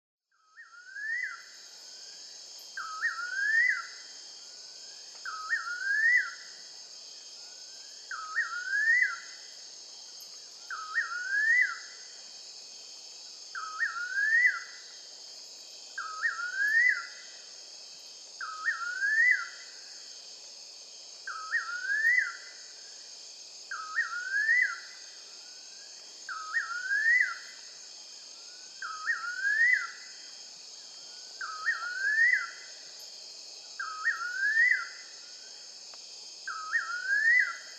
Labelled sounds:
Silky-tailed Nightjar (Antrostomus sericocaudatus)
- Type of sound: song
- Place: Senador Guiomard, Acre, Brazil
- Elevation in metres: 180
- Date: 2013-07-14 21:00